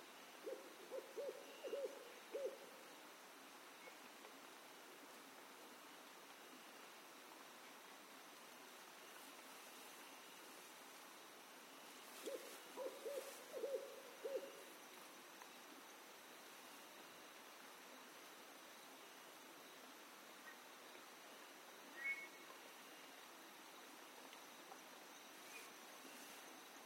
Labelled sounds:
Fulvous Owl (Strix fulvescens)